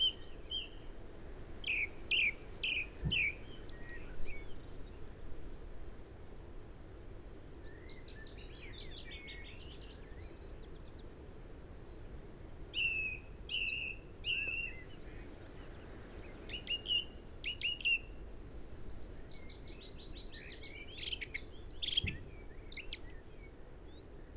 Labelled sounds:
Song Thrush (Turdus philomelos)
- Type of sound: song
- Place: Ryedale District (near West Heslerton), North Yorkshire, England, United Kingdom
- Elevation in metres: 140
- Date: 2017-05-03 08:11